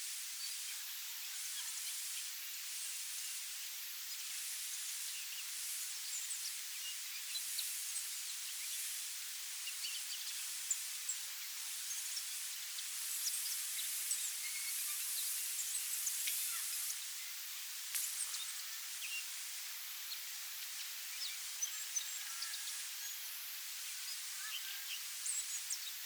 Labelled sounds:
Blue-grey Gnatcatcher (Polioptila caerulea)
- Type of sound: call, song
- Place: Manomet Bird Observatory, Manomet, Plymouth County, Massachusetts, United States
- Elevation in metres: 20
- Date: 1994-04-24
- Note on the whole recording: Natural song (including mimicry) from a bird in coastal scrub near cranberry bog. Very quiet before about 20 sec, but gets louder after that point